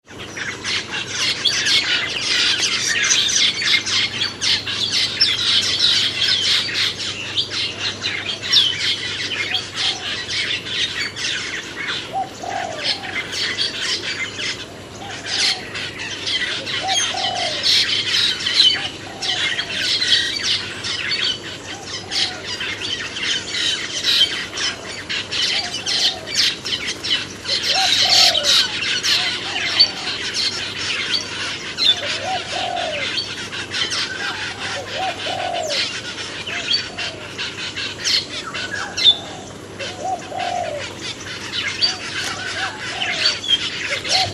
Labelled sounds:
Asian Glossy Starling (Aplonis panayensis)
- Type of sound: call
- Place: Singapore Botanic Gardens, Singapore
- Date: 2009-07-07